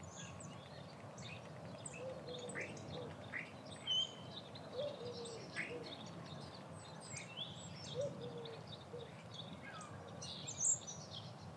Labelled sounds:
Common Starling (Sturnus vulgaris)